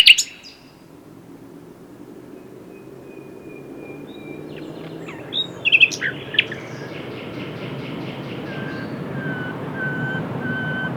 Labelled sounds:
Common Nightingale (Luscinia megarhynchos)
- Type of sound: song